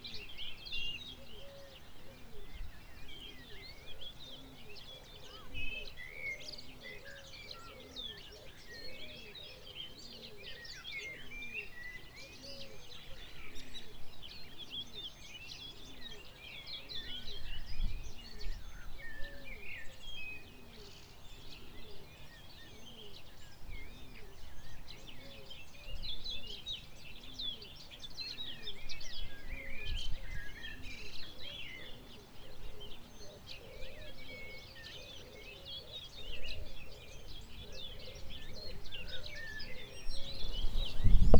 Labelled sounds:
Common Wood Pigeon (Columba palumbus)
- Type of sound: song